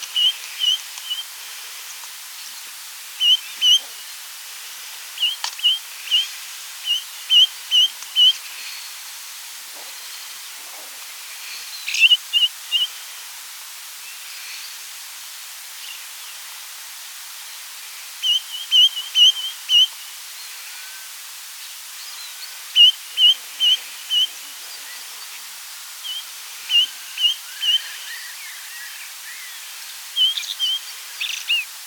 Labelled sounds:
Ring Ouzel (Turdus torquatus)
- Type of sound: song
- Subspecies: torquatus
- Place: Ryedale District, North Yorkshire, England, United Kingdom
- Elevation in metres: 260
- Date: 2017-05-16 04:30